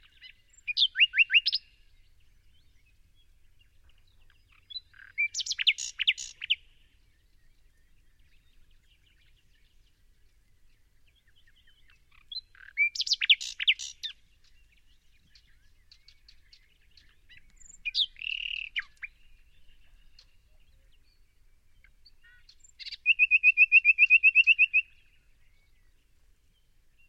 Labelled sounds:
Common Nightingale (Luscinia megarhynchos)
- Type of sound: song
- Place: Prieuré de Marcevol, Arboussols, Pyrénées-Orientales, Occitanie, France
- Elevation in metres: 550
- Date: 2017-05-27 06:30